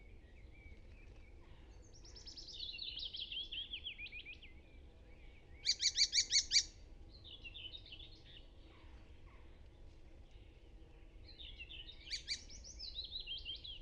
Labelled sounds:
Icterine Warbler (Hippolais icterina)